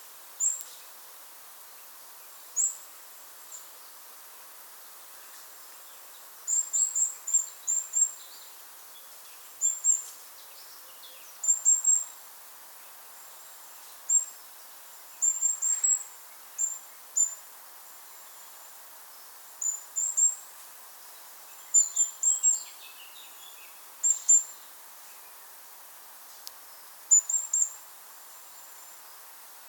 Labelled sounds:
Common Firecrest (Regulus ignicapilla)
- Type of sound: call
- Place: Colina do Sagrado Coração de Jesus, São Vicente, Braga, Portugal
- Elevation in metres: 240
- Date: 2022-01-11 10:05